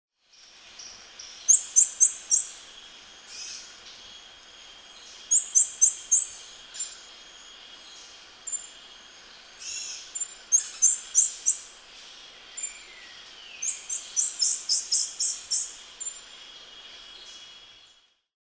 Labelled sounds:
White-shouldered Tanager (Loriotus luctuosus)
- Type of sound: song
- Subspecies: luctuosus
- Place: Cristalino Jungle Lodge, MT, Brazil
- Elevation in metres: 200
- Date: 2011-09-18 10:45